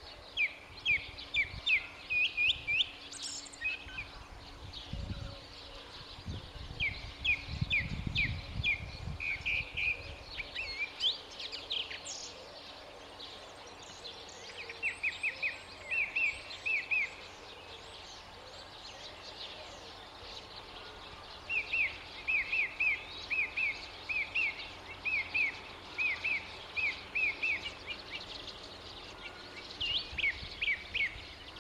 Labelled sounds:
Song Thrush (Turdus philomelos)
- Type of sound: song